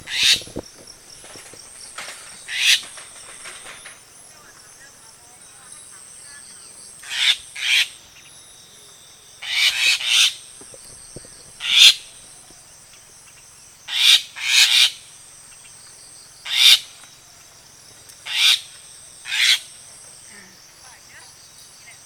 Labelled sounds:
Vinous-breasted Starling (Acridotheres burmannicus)
- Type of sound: call, song
- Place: Tambon Kaeng Krachan, Amphoe Kaeng Krachan, Chang Wat Phetchaburi, Thailand
- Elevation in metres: 80
- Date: 2020-06-14 09:00
- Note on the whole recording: Recorded with my ZOOM H5 Handy Recorder. High Pass Filter applied with Audacity THANKS TO eBIRD FOR CORRECTING MY ID from Brahminy Starling to Vinous-breasted Starling I see one Vinous-breasted Starling next to the road, I make a U-turn to go back to try to make a recording and to get some pictures. Now I discover 5 or 6 Vinous-breasted Starling next to the road